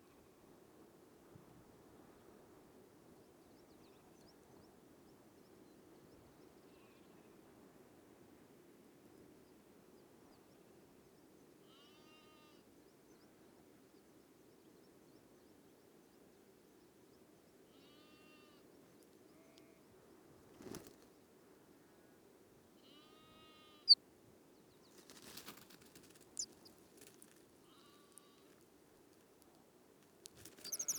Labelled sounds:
Northern Wheatear (Oenanthe oenanthe)
- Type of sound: begging call